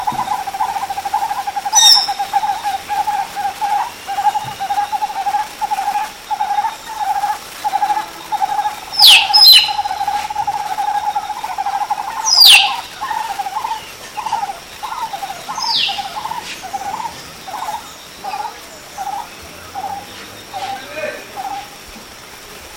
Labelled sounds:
Brown-headed Barbet (Psilopogon zeylanicus)
- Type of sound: call
- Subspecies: zeylanicus
- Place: Kandy, Sri Lanka
- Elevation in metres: 600
- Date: 2014-12-11 07:30